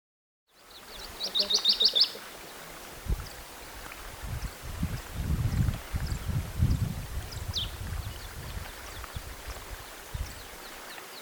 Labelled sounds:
Dusky Warbler (Phylloscopus fuscatus)
- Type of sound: song
- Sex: male
- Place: Bystrinsky District, Kamchatka Krai, Russian Federation
- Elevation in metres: 1100
- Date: 2019-06-19 14:00